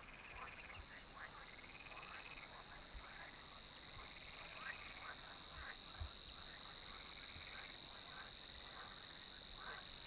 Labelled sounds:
Baillon's Crake (Zapornia pusilla)
- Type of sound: song